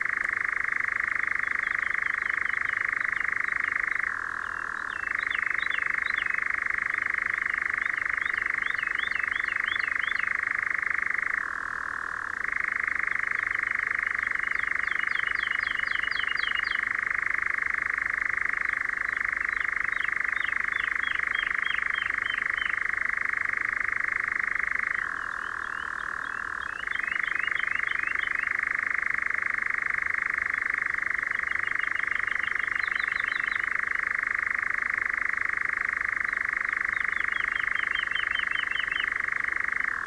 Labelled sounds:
European Nightjar (Caprimulgus europaeus)
- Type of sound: song